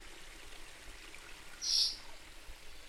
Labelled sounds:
Blue Whistling Thrush (Myophonus caeruleus)
- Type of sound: alarm call
- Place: Huai Mae Phriang (near Huai Mae Priang), Kaeng Krachan District, Phetchaburi, Thailand
- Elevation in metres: 190
- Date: 2023-11-04 12:30